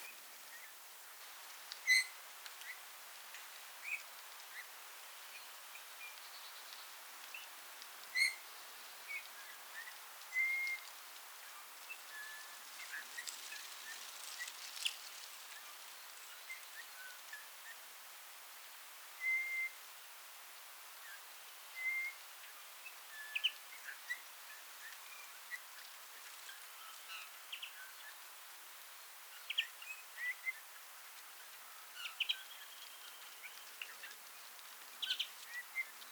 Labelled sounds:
Eurasian Bullfinch (Pyrrhula pyrrhula)
- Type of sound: song
- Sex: male
- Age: adult
- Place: Windachspeicher, Landsberg am Lech (near Finning), Oberbayern, Bayern, Germany
- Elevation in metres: 650
- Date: 2021-02-12 10:52
- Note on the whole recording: -11°C, sunny and windy, thick ice and closed banket of snow. But this Bullfinch sings more than 15 minutes long with a very low voice, sometimes sweet, sometimes harsh, very interesting